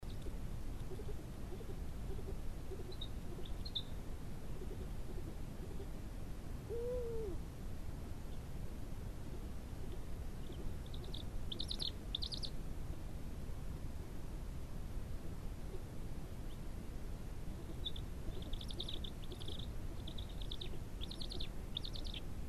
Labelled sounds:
Eurasian Eagle-Owl (Bubo bubo)
- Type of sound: begging call, call, song
- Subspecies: hispanus
- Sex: female
- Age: adult, juvenile, nestling
- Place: Área Metropolitalitana y Corredor del Henares (near Pozuelo de Alarcón), Madrid, Comunidad de Madrid, Spain
- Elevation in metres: 700
- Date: 2016-03-25 19:30
- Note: The female and the chicks in the nest